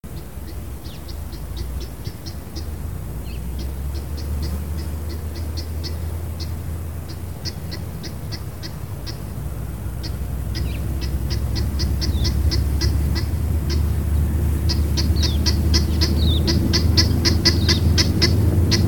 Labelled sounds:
Helmeted Guineafowl (Numida meleagris)
- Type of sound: call
- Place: Stellenbosch, Cape Winelands, Western Cape, South Africa
- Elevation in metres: 130
- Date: 2016-01-27 08:30